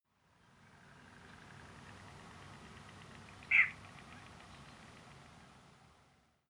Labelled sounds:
Little Bittern (Ixobrychus minutus)
- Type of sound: flight call
- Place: Área Metropolitana de Sevilla (near Isla Mayor), Sevilla, Andalucía, Spain
- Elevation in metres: 0
- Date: 2018-08-07 07:06